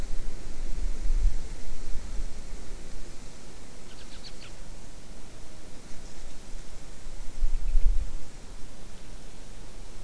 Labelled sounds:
Ring Ouzel (Turdus torquatus)
- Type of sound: nocturnal flight call
- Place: Bolquère, Pyrénées-Orientales, Occitanie, France
- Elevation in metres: 1700
- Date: 2021-09-22 02:00